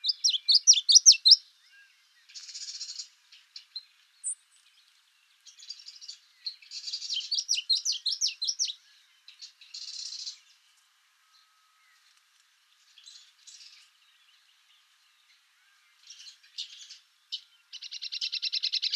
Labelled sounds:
Common Yellowthroat (Geothlypis trichas)